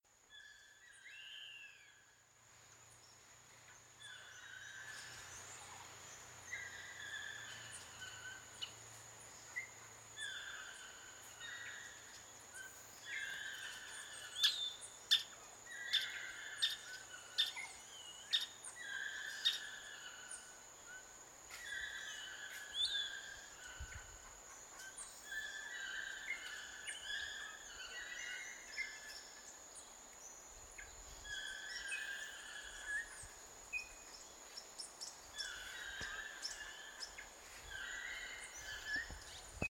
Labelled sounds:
Yellow-bellied Elaenia (Elaenia flavogaster)
- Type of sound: call, song
- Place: Río Chiquito, Provincia de Guanacaste, Costa Rica
- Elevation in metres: 600
- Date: 2019-02-17 11:30